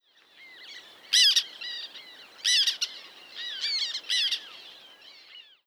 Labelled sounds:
Black Tern (Chlidonias niger)
- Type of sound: call, flight call
- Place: Aardlapalu, Kastre Rural Municipality, Tartu maakond, Estonia
- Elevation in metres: 30
- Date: 2021-07-11 06:00